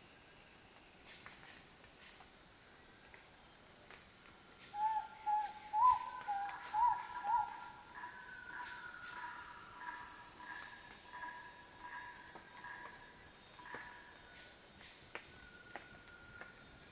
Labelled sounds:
Spotted Antpitta (Hylopezus macularius)
- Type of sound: song